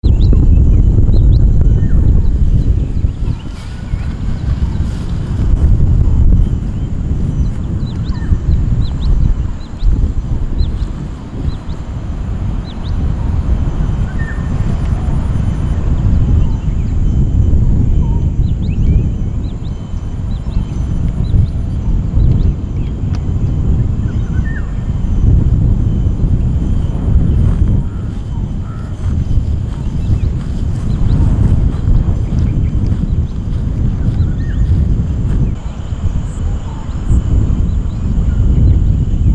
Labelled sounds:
Violet Cuckoo (Chrysococcyx xanthorhynchus)
- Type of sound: call
- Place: Greenleaf Estate, Singapore
- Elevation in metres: 30
- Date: 2017-05-07 15:30